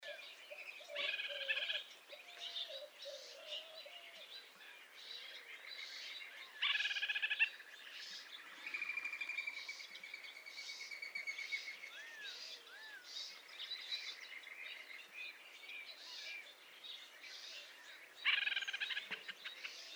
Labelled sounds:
White-breasted Nuthatch (Sitta carolinensis)
- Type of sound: begging call, call, song
- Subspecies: nelsoni
- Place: Portal, Arizona, United States
- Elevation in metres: 1400
- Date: 2015-05-20 06:07
- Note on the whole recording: family group of five, young recently fledged; higher-pitched calls are those of the young; many begging and contact calls, plus regular calls and one song from adults making periodic visits to an elm tree